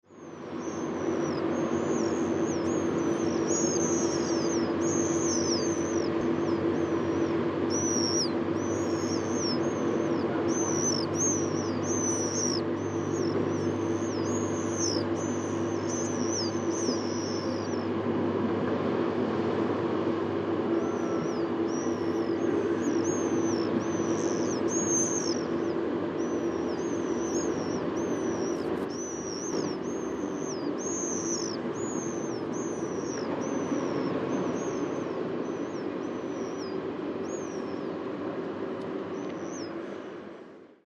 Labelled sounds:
Plain Swift (Apus unicolor)
- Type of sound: call
- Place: Machico, Madeira, Portugal
- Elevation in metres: 20
- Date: 2011-09-01 08:01
- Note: calls of a flock circling over a town. Noise of an industrial ventilation system all around